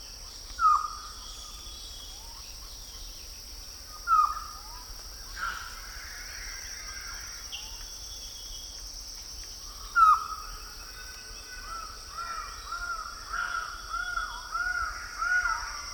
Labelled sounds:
Trumpet Manucode (Phonygammus keraudrenii)
- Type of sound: call, flight call, song
- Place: Wasur National Park, Papua, Indonesia
- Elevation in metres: 10
- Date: 2012-09-21 06:25